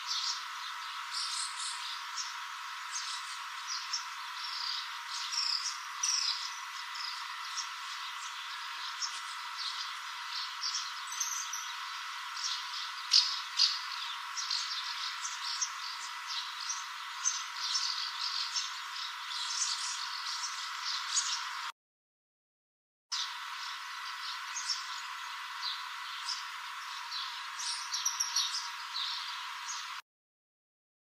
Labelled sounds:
Little Swift (Apus affinis)
- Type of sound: flight call